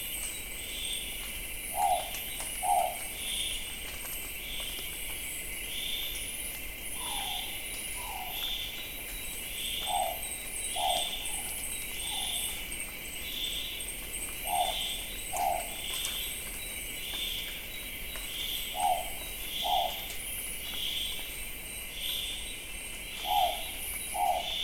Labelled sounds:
Papuan Boobook (Ninox theomacha)
- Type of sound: song